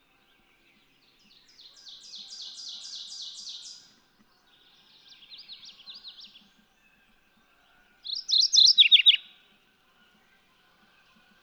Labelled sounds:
Mourning Warbler (Geothlypis philadelphia)
- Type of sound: song